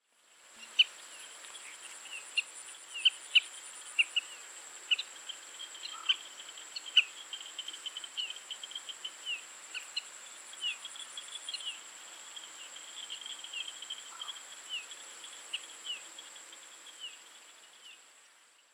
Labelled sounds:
Oriental Pratincole (Glareola maldivarum)
- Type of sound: flight call
- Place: Pha Pong, Bolikhamsai, Laos
- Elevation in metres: 150
- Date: 2023-09-03 17:30
- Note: A few birds calling after taking off